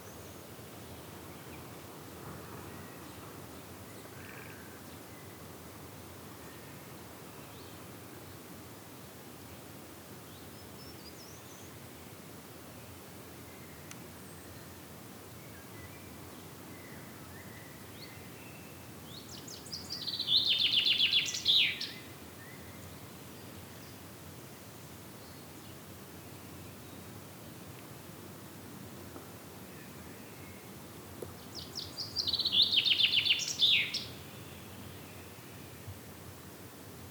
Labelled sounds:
Common Chaffinch (Fringilla coelebs)